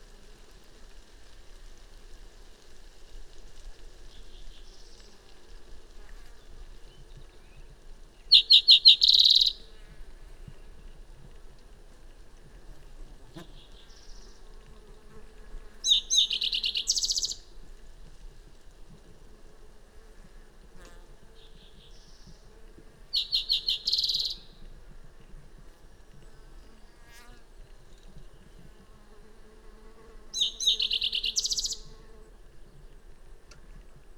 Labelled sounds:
Spotted Towhee (Pipilo maculatus)
- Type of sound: song